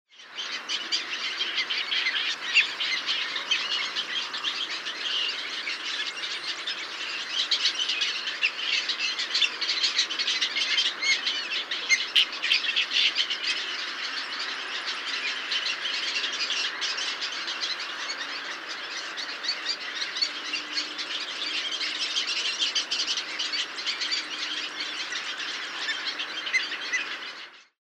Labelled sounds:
Western Cattle Egret (Bubulcus ibis)
- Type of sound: call
- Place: Coastal area near Valparaiso, V Región, Chile
- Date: 2018-12-07 12:00
- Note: Calls at a colony